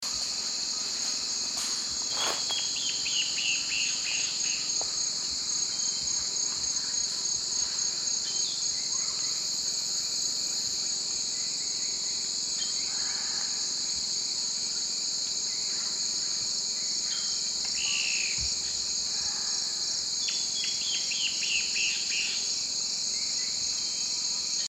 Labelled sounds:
Peruvian Warbling Antbird (Hypocnemis peruviana)
- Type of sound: song
- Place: Rio Javarí, AM. Reserva Natural Palmarí, Brazil
- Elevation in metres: 80
- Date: 2020-09-21 08:00